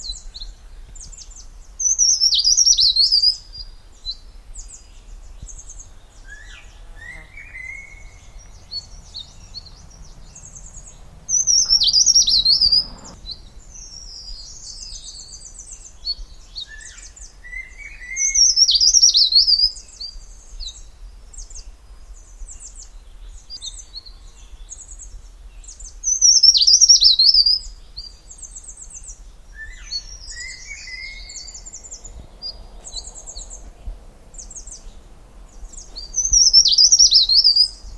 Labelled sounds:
Scaly-breasted Cupwing (Pnoepyga albiventer)
- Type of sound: song
- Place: Yongkola, Bhutan
- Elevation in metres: 1600
- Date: 2015-06-07 11:30